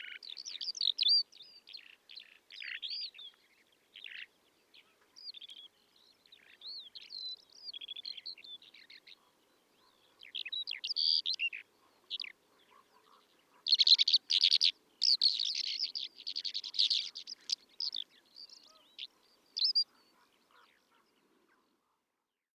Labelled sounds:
Eurasian Skylark (Alauda arvensis)
- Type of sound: song